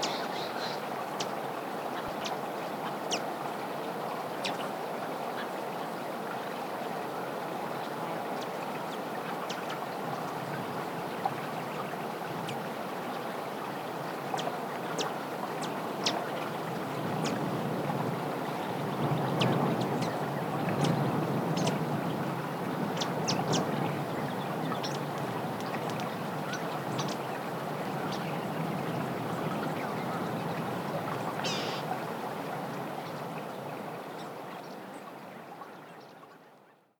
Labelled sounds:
Blue-grey Gnatcatcher (Polioptila caerulea)